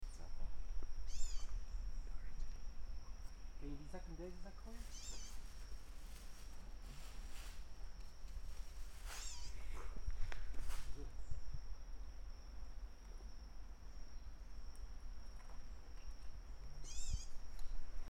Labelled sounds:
Bay-headed Tanager (Tangara gyrola)
- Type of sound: call?
- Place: Sierra Nevada de Santa Marta, Magdalena, Colombia
- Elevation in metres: 1800
- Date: 2008-02-01 14:50
- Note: Nice bird